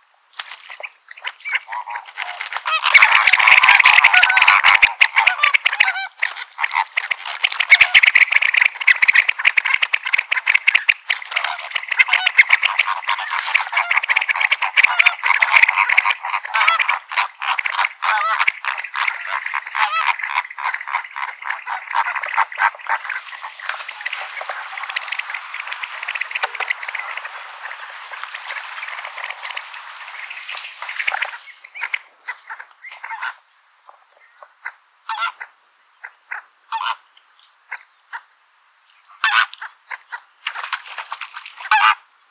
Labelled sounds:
Pied Avocet (Recurvirostra avosetta)